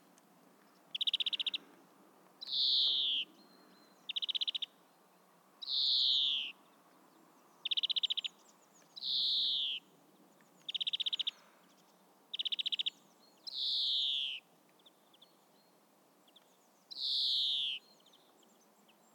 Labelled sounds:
European Greenfinch (Chloris chloris)
- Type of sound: call, song
- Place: Fullerö golfklubb, Västerås, Sweden
- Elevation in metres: 20
- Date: 2015-02-14 08:37
- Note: Calls from the top of a larch tree close to an open field